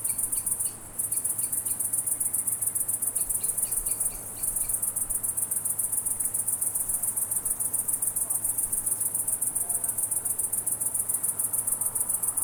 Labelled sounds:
Great Green Bush-cricket (Tettigonia viridissima)